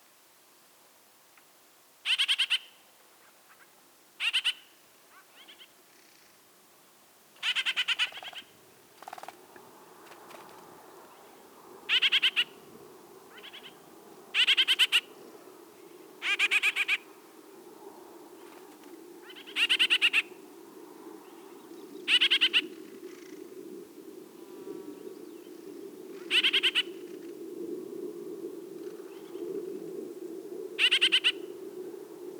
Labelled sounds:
White-winged Grosbeak (Mycerobas carnipes)
- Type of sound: call